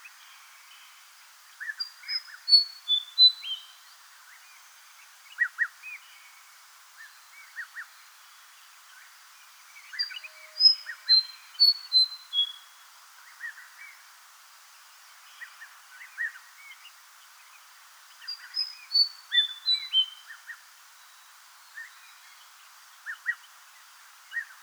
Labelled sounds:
White-throated Fantail (Rhipidura albicollis)
- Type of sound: song